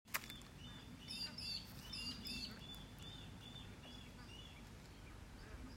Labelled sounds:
Comb-crested Jacana (Irediparra gallinacea)
- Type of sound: call
- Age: adult
- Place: Yarraden, Cook Shire, Queensland, Australia
- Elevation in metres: 30
- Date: 2022-09-26 16:00
- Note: A bird calling from the lagoon